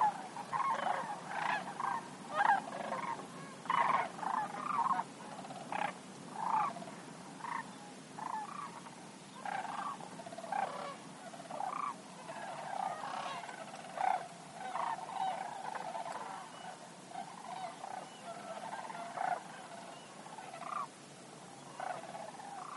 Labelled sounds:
Sandhill Crane (Antigone canadensis)
- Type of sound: call